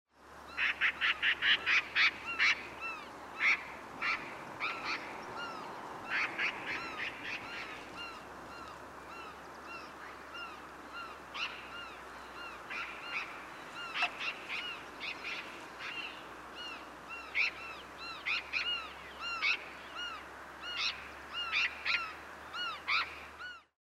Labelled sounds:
Black-rumped Magpie (Pica bottanensis)
- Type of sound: call
- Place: Forested valley around Dulan, Qinghai, China
- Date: 2019-07-08 10:00